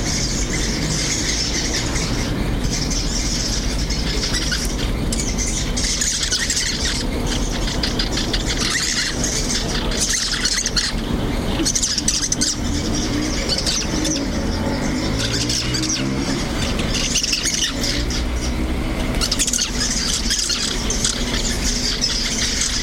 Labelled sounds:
Plume-toed Swiftlet (Collocalia affinis)
- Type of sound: call
- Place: Liwagu Restaurant, Mount Kinabalu, Sabah, Borneo, Malaysia
- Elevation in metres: 1600
- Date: 2012-11-11 18:25